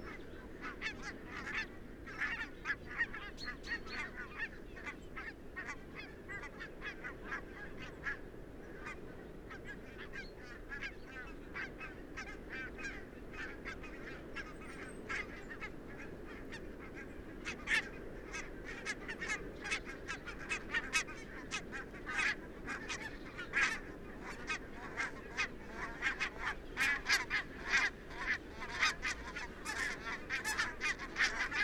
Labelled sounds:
Barnacle Goose (Branta leucopsis)